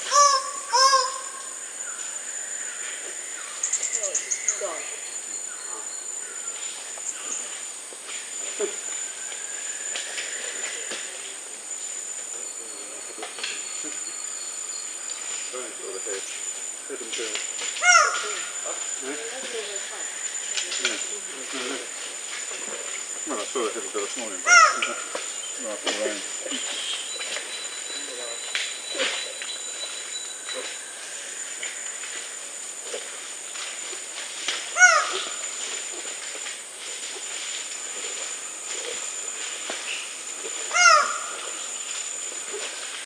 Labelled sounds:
Twelve-wired Bird-of-paradise (Seleucidis melanoleucus)
- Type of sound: call